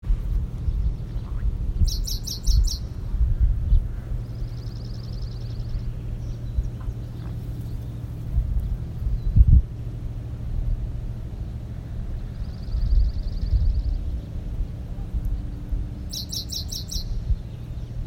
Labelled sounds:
Spotted Towhee (Pipilo maculatus)
- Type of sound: song
- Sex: male
- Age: adult
- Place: Seattle, King County, Washington, United States
- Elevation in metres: 20
- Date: 2020-05-09 06:35
- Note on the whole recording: Recorded with Voice Record Pro on iPhone7, normalized to -3dB and converted to mp3. This is two recordings combined of the same male (black hood) Spotted Towhee. What caught my attention was his alternating delivery of two songs, which is the first 4:48 of the recording. The last 1:40 is the song he switched to as I began walking away. Beginning and end of each recording was trimmed to remove noises by the recordist but otherwise no modifications